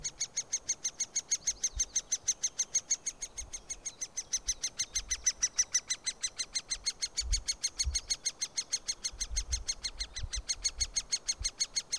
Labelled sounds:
Great Spotted Woodpecker (Dendrocopos major)
- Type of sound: begging call
- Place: Gmina Zabłudów (near Folwarki Małe), białostocki, podlaskie, Poland
- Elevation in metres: 180
- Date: 2015-06-01 13:00